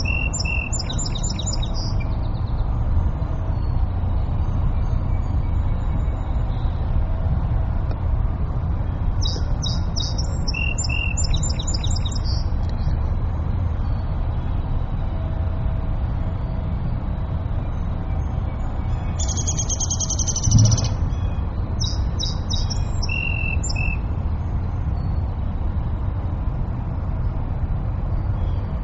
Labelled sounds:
Song Sparrow (Melospiza melodia)
- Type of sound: song